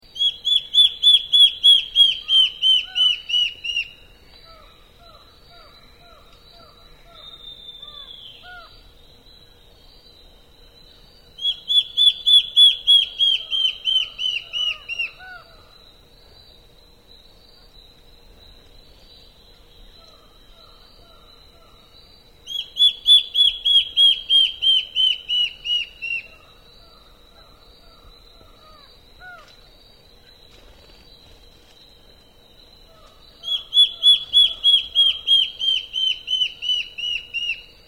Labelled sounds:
Black-faced Antbird (Myrmoborus myotherinus)
- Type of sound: song
- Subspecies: myotherinus
- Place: Serranía Pilón, Pilón Lajas Biosphere Reserve, Beni, Bolivia
- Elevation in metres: 350
- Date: 1997-06-10 7:51
- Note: After playback of calls. At 905 m